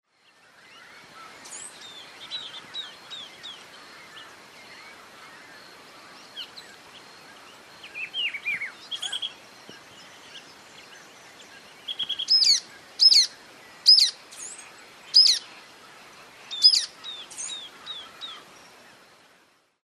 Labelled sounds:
Southern Beardless Tyrannulet (Camptostoma obsoletum)
- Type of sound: song
- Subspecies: sclateri
- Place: Carretera El Cisne - Ambocas, Loja, Ecuador
- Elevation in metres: 1600
- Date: 2010-12-27 08:00